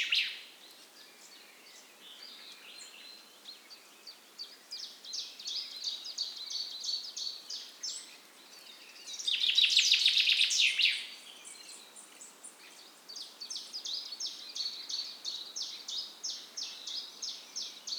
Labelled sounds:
Common Chaffinch (Fringilla coelebs)
- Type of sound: song